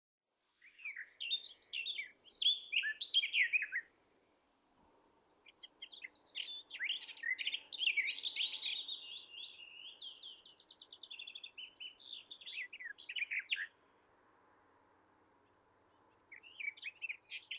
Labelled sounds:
Garden Warbler (Sylvia borin)
- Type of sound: song
- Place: Elverum, Hedmark, Norway
- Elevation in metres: 200
- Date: 2018-05-20 12:10